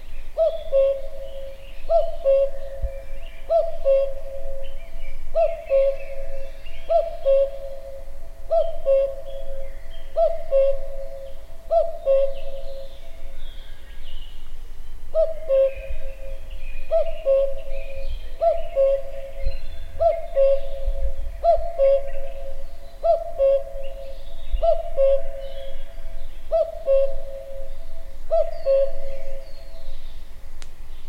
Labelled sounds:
Common Cuckoo (Cuculus canorus)
- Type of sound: song